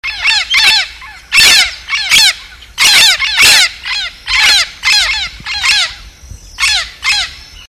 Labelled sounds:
Orange-winged Amazon (Amazona amazonica)
- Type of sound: call
- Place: Belwaarde, Suriname
- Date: 2005-08-07